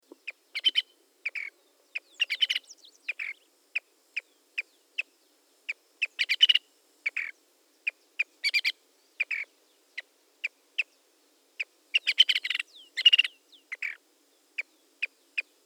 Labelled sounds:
Russet-crowned Crake (Rufirallus viridis)
- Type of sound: call
- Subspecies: brunnescens
- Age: adult
- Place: Poções, State of Bahia, Brazil
- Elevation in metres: 1000
- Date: 2022-12-28 10:05